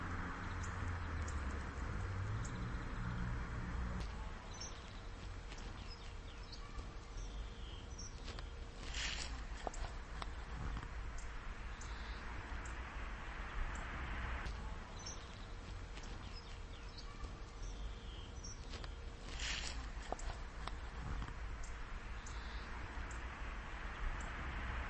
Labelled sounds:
European Greenfinch (Chloris chloris)
- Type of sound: song
- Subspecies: chloris
- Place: Gmina Kęty (near Kęty), Powiat oświęcimski, Małopolskie, Poland
- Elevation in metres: 280
- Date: 2022-02-15 13:40